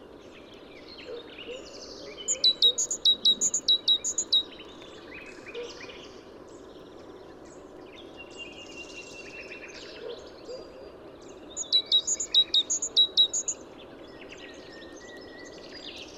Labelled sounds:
Great Tit (Parus major)
- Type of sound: song